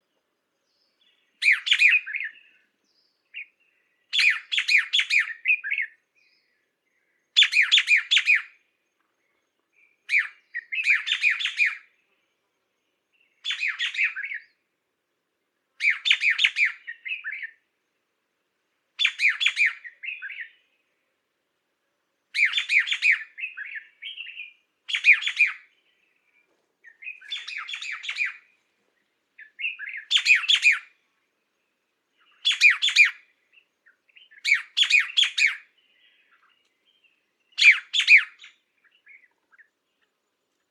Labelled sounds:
Masked Laughingthrush (Pterorhinus perspicillatus)
- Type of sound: call
- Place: Sha Lo Tung, Tai Po, New Territories, Hong Kong, China
- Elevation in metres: 170
- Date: 2004-03-22 10:00